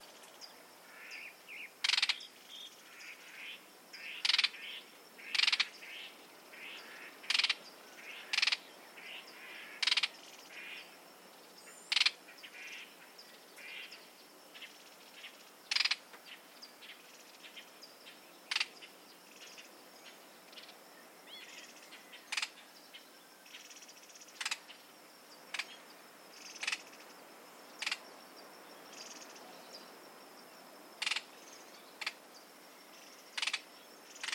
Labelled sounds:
Grey Thrasher (Toxostoma cinereum)
- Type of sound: call
- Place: Cabo Pulmo, Baja California Sur, Mexico
- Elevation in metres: 20
- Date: 2018-10-22 06:45
- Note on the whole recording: Bird roosted in a large Palo Verde every night we were present (5 nights prior). Two different call types are given in this recording. The first call given in the recording would often be given if someone woke up during the night and made a sound or turned a light on. Calls also made at first light up to dawn but not heard during the day (birds would sing during the day). This call would often get several birds calling as well as nearby Northern Mockingbirds. This individual was adjacent to the individual in XC440999 and XC441000. High pass filter ran and amplified. Introduced House Gecko also in the background. Other Gray Thrashers are calling and singing in the background